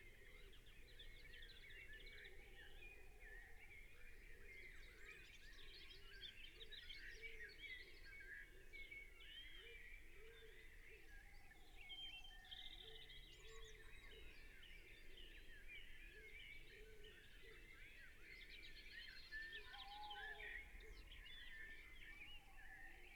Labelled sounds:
Tawny Owl (Strix aluco)
- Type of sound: call